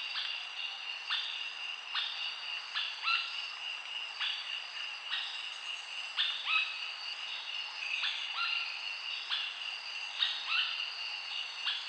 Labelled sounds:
Pernambuco Foliage-gleaner (Automolus lammi)
- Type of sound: call